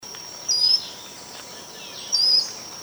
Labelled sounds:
Ochre-lored Flatbill (Tolmomyias flaviventris)
- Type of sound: song
- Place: Reserva Biológica de Sooretama, ES, Brazil
- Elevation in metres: 90
- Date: 1998-10-29 06:30
- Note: in canopy at edge of humid lowland forest